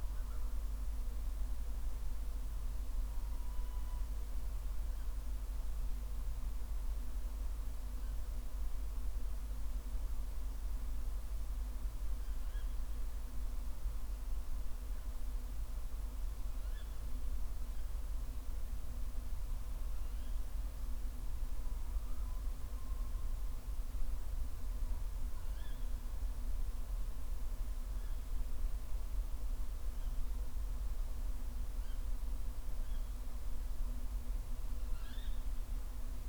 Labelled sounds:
Tawny Owl (Strix aluco)